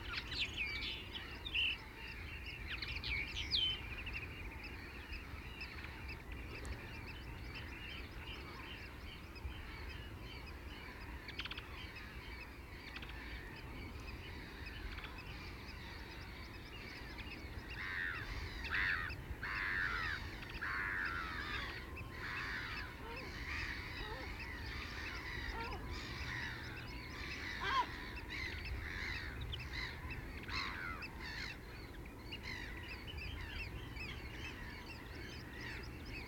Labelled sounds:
Common Linnet (Linaria cannabina)